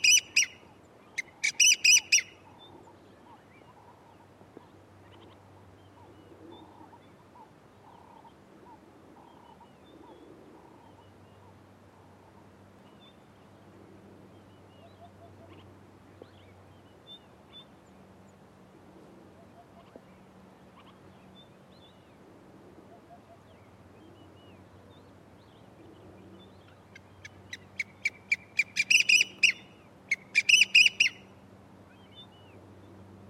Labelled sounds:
Red-winged Francolin (Scleroptila levaillantii)
- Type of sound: call